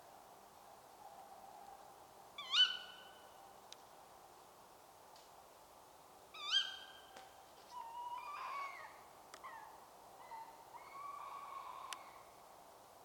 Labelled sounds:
Tawny Owl (Strix aluco)
- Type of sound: song